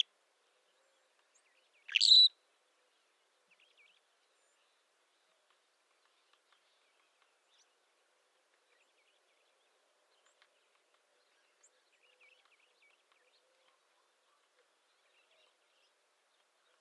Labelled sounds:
Loggerhead Shrike (Lanius ludovicianus)